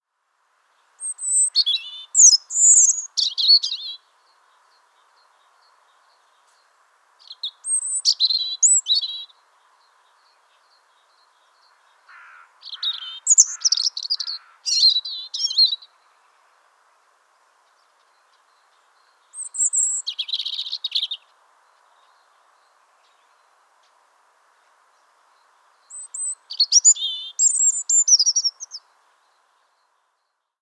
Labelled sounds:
European Robin (Erithacus rubecula)
- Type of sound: song
- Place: Staupshaugen, Levanger, Nord-Trøndelag, Norway
- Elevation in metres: 20
- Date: 2016-04-04 18:30